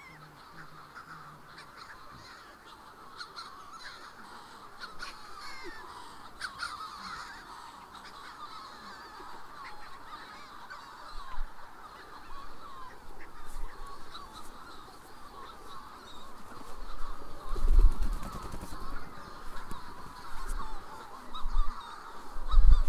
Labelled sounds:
Manx Shearwater (Puffinus puffinus)